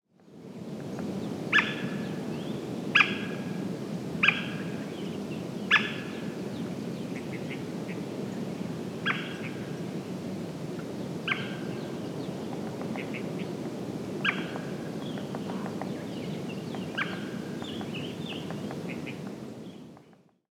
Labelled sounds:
Scaly-bellied Woodpecker (Picus squamatus)
- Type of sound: call
- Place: Langtang National Park (near Sing Gompa), Rasuwa, Bagmati Province, Nepal
- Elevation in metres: 3500
- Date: 2023-03-07 09:00